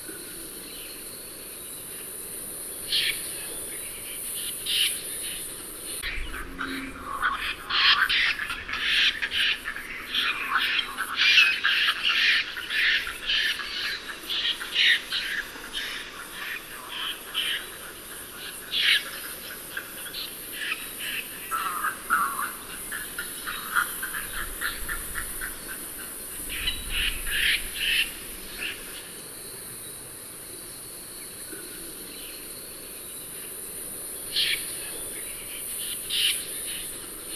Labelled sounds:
Little Egret (Egretta garzetta)
- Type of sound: begging call